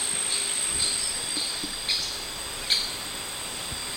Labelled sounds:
Freckle-breasted Woodpecker (Dendrocopos analis)
- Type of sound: flight call
- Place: Carita, Kabupaten Pandeglang, Banten, Indonesia
- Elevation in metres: 10
- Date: 2015-05-15 09:30